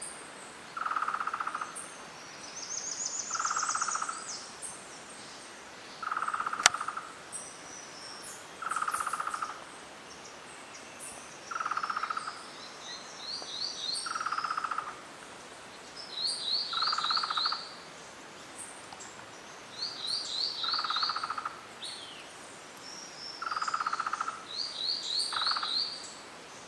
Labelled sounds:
Surucua Trogon (Trogon surrucura)
- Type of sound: call
- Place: Balneário Camboriú, Balneário Camboriú, Santa Catarina, Brazil
- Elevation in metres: 70
- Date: 2014-08-19 08:00